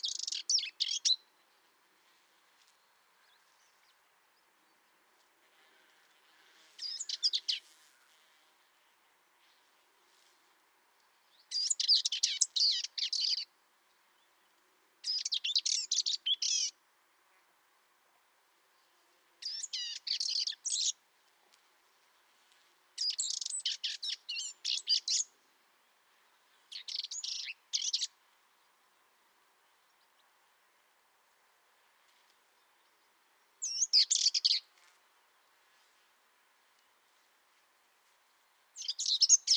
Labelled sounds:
Moltoni's Warbler (Curruca subalpina)
- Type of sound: song